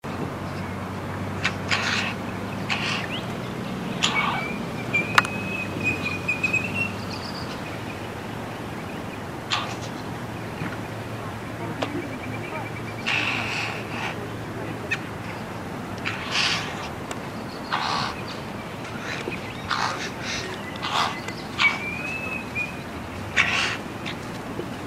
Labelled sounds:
Western Bowerbird (Chlamydera guttata)
- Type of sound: call
- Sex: male
- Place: Desert Springs, Alice Springs Municipality, Northern Territory, Australia
- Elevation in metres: 600
- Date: 2015-06-14 09:30